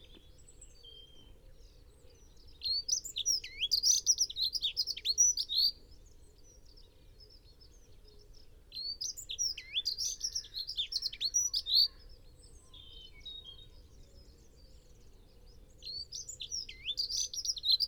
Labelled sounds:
Dunnock (Prunella modularis)
- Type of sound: song
- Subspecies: modularis
- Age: adult
- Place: Ryedale District (near Helperthorpe), North Yorkshire, England, United Kingdom
- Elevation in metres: 80
- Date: 2022-04-03 06:53